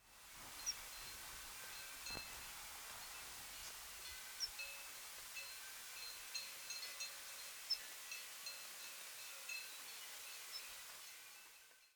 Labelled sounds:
Tree Pipit (Anthus trivialis)
- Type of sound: flight call
- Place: Trizac, Cantal, Auvergne-Rhône-Alpes, France
- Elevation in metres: 1200
- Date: 2017-09-15 16:00
- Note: Migration. High-pass filtered (1000Hz, 12dB)